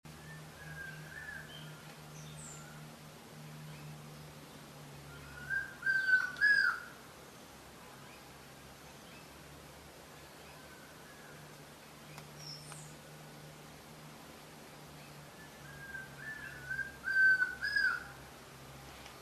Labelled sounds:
Chestnut-crowned Antpitta (Grallaria ruficapilla)
- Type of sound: song
- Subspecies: connectens
- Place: Parque Universitario (PUEAR), Universidad Nacional de Loja, Loja, Ecuador
- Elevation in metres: 2279
- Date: 2011-04-23 07:00